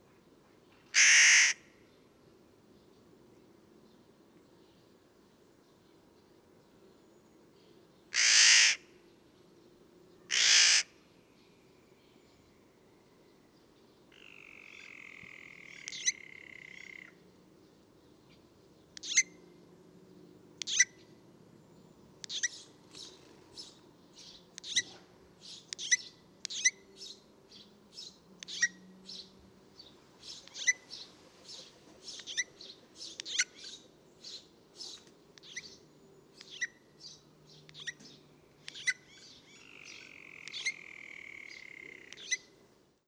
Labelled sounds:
Spotted Nutcracker (Nucifraga caryocatactes)
- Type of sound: call